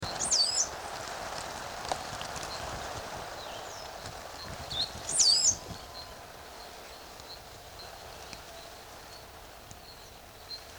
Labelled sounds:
Black-cowled Saltator (Saltator nigriceps)
- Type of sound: song
- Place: Utuana, near Sozoranga, Loja, Ecuador
- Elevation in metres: 2500
- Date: 1991-02-05
- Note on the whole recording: Previously published on AVoCet as AV10226. Certainty: 100%. ID determined by: not specifically indicated; recordist normally sees birds recorded and indicates if any question; matches XC cuts. GPS: xeno-canto